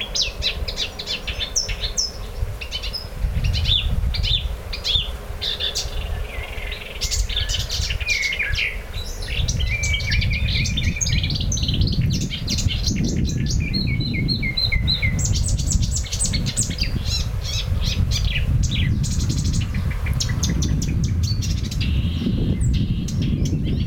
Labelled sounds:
Marsh Warbler (Acrocephalus palustris)
- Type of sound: song